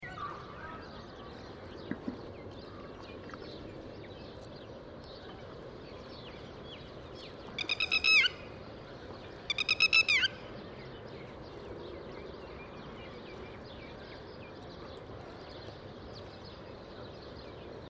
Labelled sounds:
Red-wattled Lapwing (Vanellus indicus)
- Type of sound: call
- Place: Barbar, Al-Muḥāfaẓat aš-Šamālīyah, Bahrain
- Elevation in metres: 10
- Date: 2021-04-09 16:00